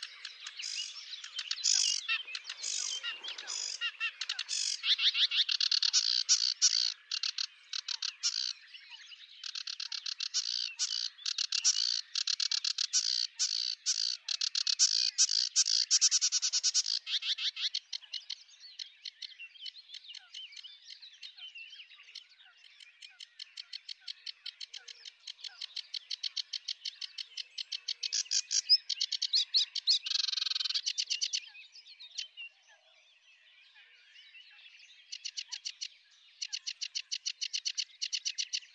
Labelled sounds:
Sedge Warbler (Acrocephalus schoenobaenus)
- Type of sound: song